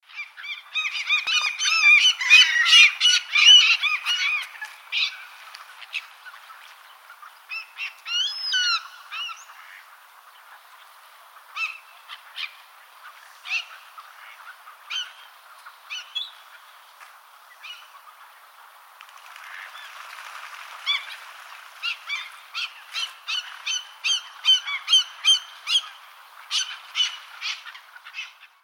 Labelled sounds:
Common Gull (Larus canus)
- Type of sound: call
- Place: Lindau (Lindau-Insel Ost) LI, Bodensee, Bayern, Germany
- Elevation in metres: 400
- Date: 2015-02-14 15:30